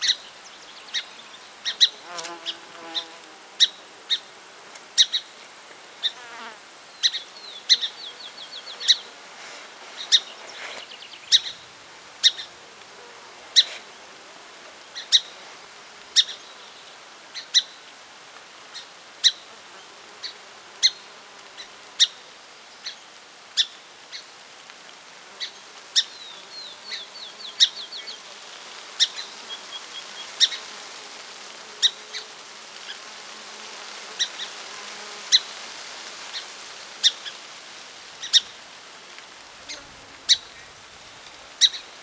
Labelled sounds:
Song Sparrow (Melospiza melodia)
- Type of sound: call